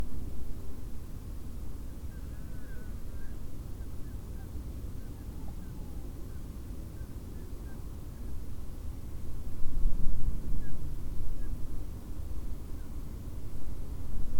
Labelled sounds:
Common Scoter (Melanitta nigra)
- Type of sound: nocturnal flight call
- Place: Great Britain (near Skelmanthorpe), West Yorkshire, England, United Kingdom
- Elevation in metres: 160
- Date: 2021-03-21 21:03